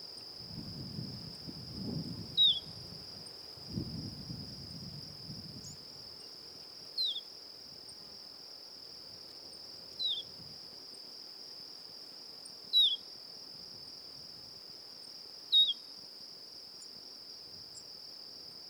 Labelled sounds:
Tropeiro Seedeater (Sporophila beltoni)
- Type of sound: call